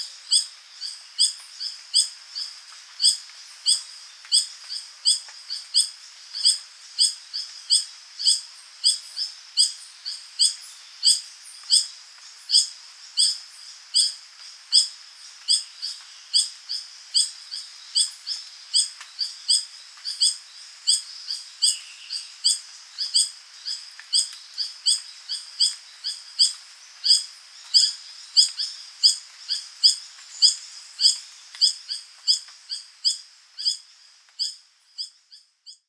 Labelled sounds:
Green Hermit (Phaethornis guy)
- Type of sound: call